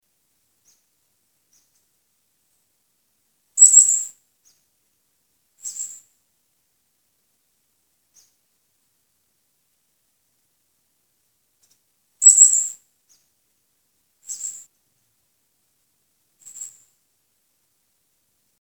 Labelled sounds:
Vernal Hanging Parrot (Loriculus vernalis)
- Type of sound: call
- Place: Bhati VP (near Neturlim), South Goa, India
- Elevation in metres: 200
- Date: 2016-04-15 09:00